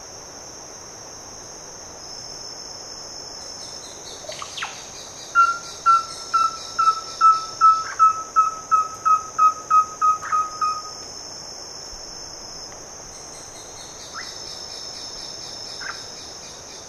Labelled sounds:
Rusty-belted Tapaculo (Liosceles thoracicus)
- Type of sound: song